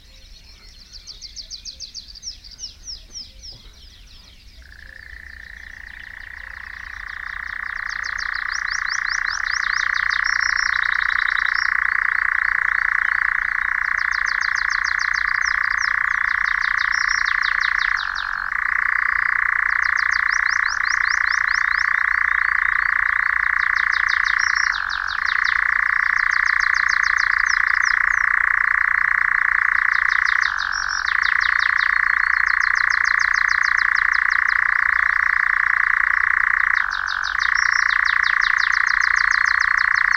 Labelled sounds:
European Nightjar (Caprimulgus europaeus)
- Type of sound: song
- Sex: male
- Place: Ahlen-Falkenberger Moor, Lower Saxony, Germany
- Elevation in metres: 0
- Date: 2023-06-05 00:00